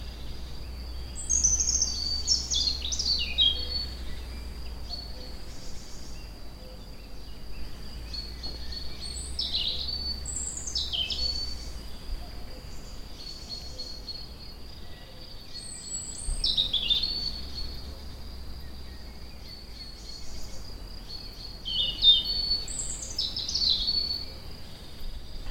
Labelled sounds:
European Robin (Erithacus rubecula)
- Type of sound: song
- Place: Niška Banja (near Gornja Studena), Nišavski okrug, Serbia
- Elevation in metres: 650
- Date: 2019-05-08 06:00